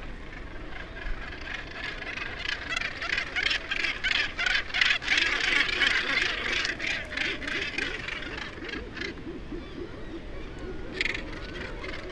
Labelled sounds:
Northern Gannet (Morus bassanus)